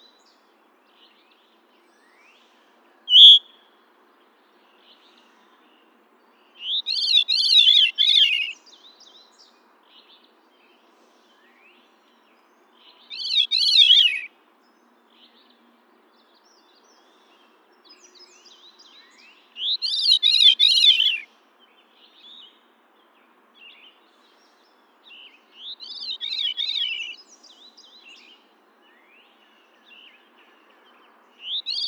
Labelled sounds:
Veery (Catharus fuscescens)